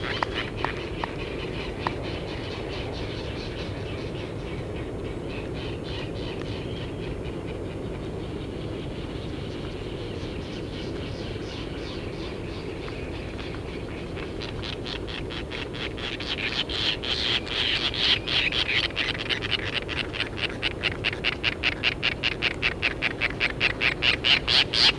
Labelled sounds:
White Tern (Gygis alba)
- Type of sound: call